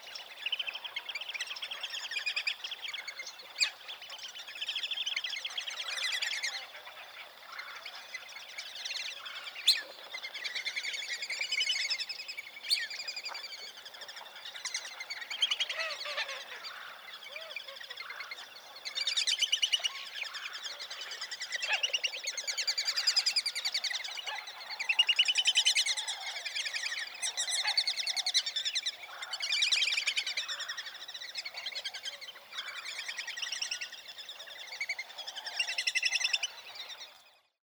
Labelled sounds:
Black-bellied Whistling Duck (Dendrocygna autumnalis)
- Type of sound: call